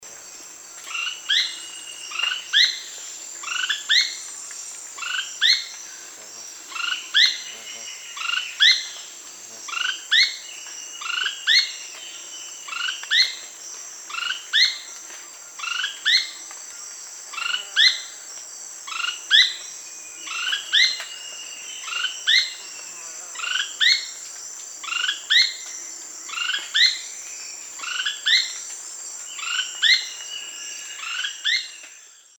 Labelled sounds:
Chestnut-throated Spinetail (Synallaxis cherriei)
- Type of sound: song
- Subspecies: cherriei
- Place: Cristalino Jungle Lodge, MT, Brazil
- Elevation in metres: 250
- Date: 2003-12-01 07:49
- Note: Bamboo stand in terra firme forest